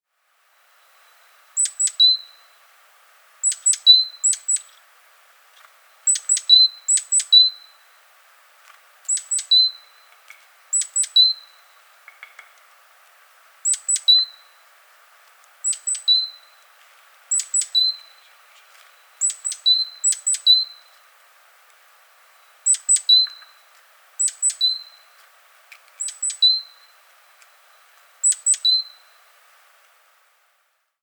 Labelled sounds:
Great Tit (Parus major)
- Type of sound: call
- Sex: male
- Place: Gmina Janowo (near Szemplino Czarne), Nidzica County, Warmian-Masurian Voivodeship, Poland
- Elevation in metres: 170
- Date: 2014-03-08 13:00